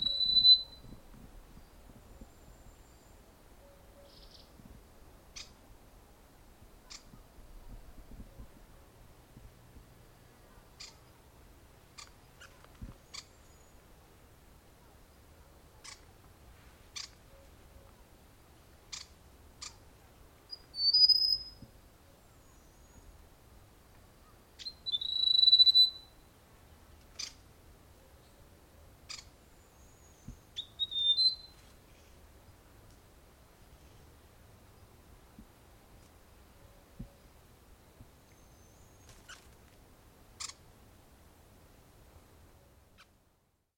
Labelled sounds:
Mountain Tailorbird (Phyllergates cucullatus)